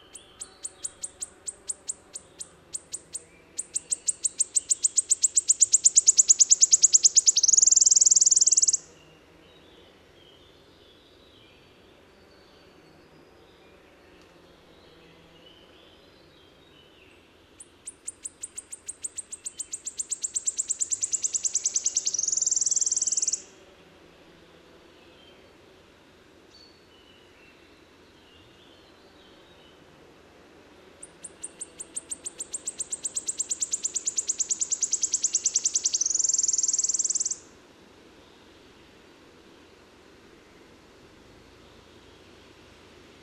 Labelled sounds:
Wood Warbler (Phylloscopus sibilatrix)